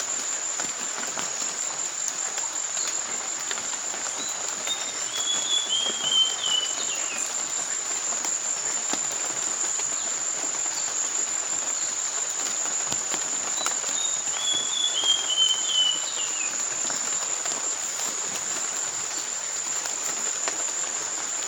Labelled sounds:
Blue-black Grosbeak (Cyanoloxia cyanoides)
- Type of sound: song